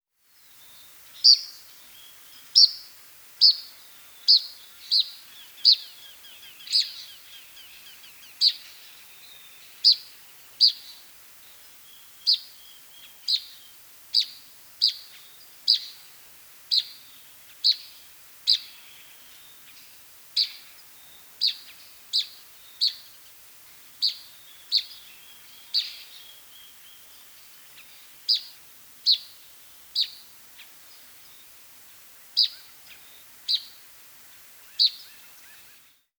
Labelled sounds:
Canyon Wren (Catherpes mexicanus)
- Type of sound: call
- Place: Sloane Canyon Rd, San Diego County, California, United States
- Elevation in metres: 160
- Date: 2023-08-04 07:32